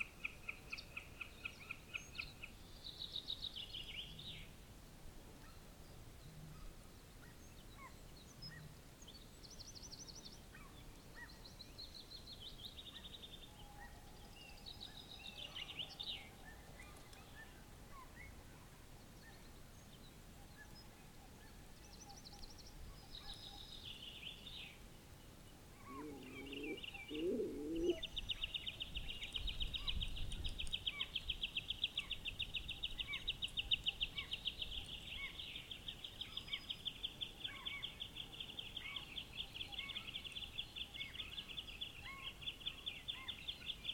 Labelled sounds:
Stock Dove (Columba oenas)
- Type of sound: song